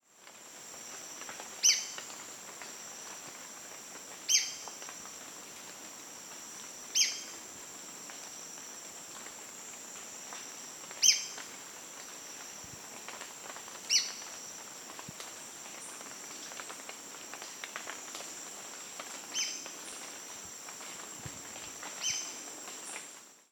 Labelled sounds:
White-crested Spadebill (Platyrinchus platyrhynchos)
- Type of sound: song
- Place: Cabo Frio camp -- Biological Dynamics of Forest Fragments Project, Brazil
- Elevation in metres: 130
- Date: 2018-07-01 09:56